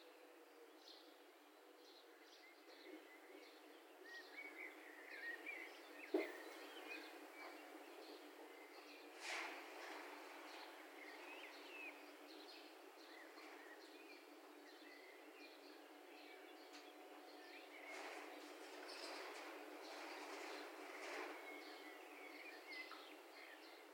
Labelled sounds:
House Sparrow (Passer domesticus)